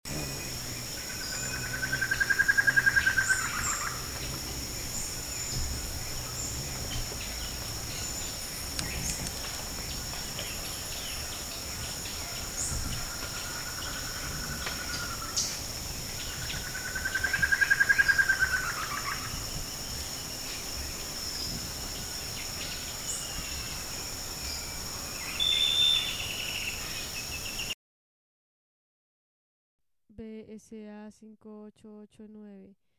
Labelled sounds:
Amazonian Antshrike (Thamnophilus amazonicus)
- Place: PNN Chiribiquete, cunaré- Amú, Colombia
- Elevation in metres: 350
- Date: 2001-01-02